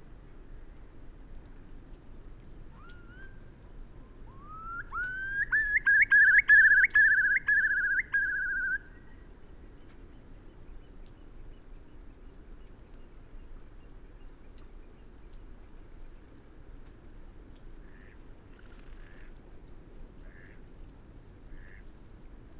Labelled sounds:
Eurasian Curlew (Numenius arquata)